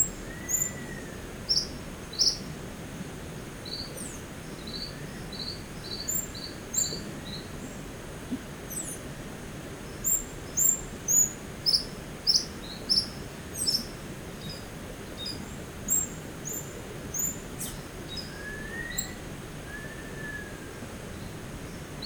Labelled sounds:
Scaly-breasted Hummingbird (Phaeochroa cuvierii)
- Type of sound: song